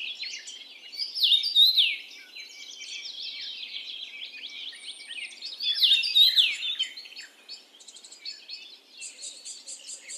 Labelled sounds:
Common Rosefinch (Carpodacus erythrinus)
- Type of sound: song